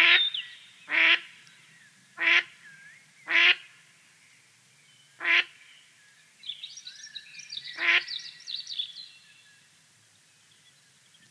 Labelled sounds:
Mallard (Anas platyrhynchos)
- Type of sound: call